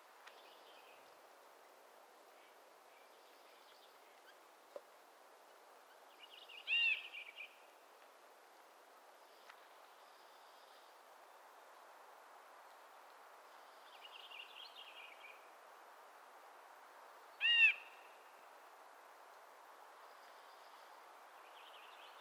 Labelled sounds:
White-breasted Nuthatch (Sitta carolinensis)